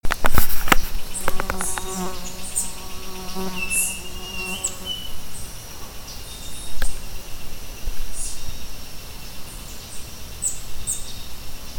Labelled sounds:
Northern Schiffornis (Schiffornis veraepacis)
- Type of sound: song
- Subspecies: veraepacis
- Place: El Copal Reserve, Costa Rica
- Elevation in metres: 1000
- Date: 2020-03-11 11:30